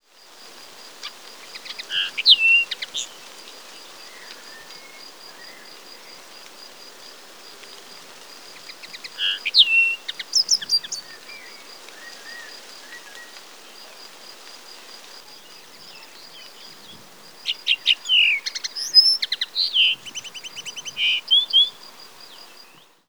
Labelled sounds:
Common Linnet (Linaria cannabina)
- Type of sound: song
- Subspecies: cannabina
- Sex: male
- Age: adult
- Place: Gmina Świdnica (near Witoszów Górny), Powiat świdnicki, Dolnośląskie, Poland
- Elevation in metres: 320
- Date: 2023-06-20 15:30